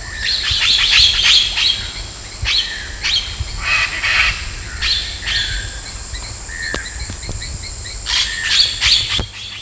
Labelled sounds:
Blue-headed Parrot (Pionus menstruus)
- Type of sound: call
- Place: Cocha Cashu Biological Station, Manu National Park, Peru
- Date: 2001-09-08
- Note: Certainty: 90%. calls. Habitat: Evergreen lowland forest, Flood plain forest. Ref: CC6B378